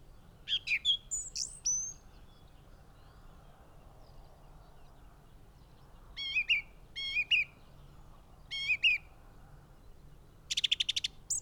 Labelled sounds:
Song Thrush (Turdus philomelos)
- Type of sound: song